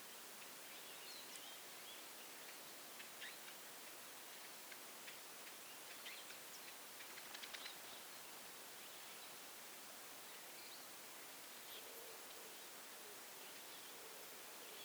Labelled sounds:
Eurasian Siskin (Spinus spinus)